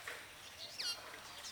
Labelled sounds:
Lesser Striped Swallow (Cecropis abyssinica)
- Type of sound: song
- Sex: male
- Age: adult
- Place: Yokadouma, Hotel elephant, Cameroon
- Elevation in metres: 550
- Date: 2019-03-17 07:00
- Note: Sme male as XC530160, some minutes later